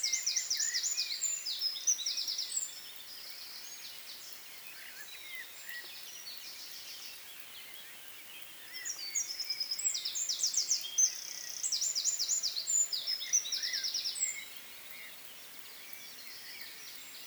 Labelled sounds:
Eurasian Wren (Troglodytes troglodytes)
- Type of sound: song